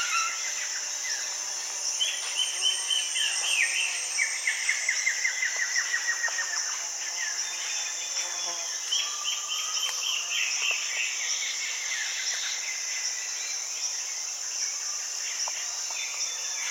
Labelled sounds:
Rufous Twistwing (Cnipodectes superrufus)
- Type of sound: song